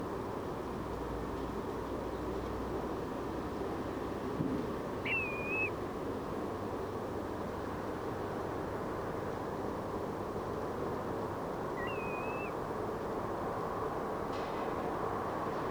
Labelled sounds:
Grey Plover (Pluvialis squatarola)
- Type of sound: nocturnal flight call
- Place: Great Britain (near Ulverston), Cumbria, England, United Kingdom
- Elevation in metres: 20
- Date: 2022-10-18 20:33
- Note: 2 of 3 calls recorded over urban area